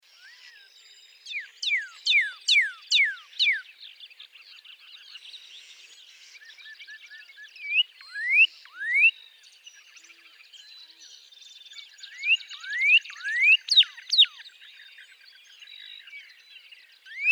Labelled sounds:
Pyrrhuloxia (Cardinalis sinuatus)
- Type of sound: song
- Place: Leslie Canyon National Wildlife Refuge, Cochise County, Arizona, United States
- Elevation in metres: 1400
- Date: 2020-07-04 05:03